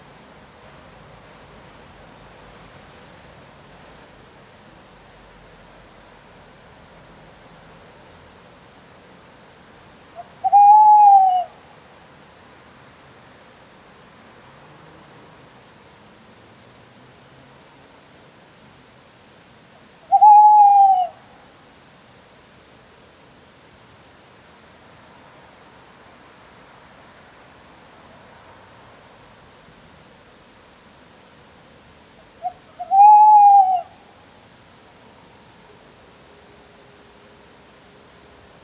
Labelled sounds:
Tawny Owl (Strix aluco)
- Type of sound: call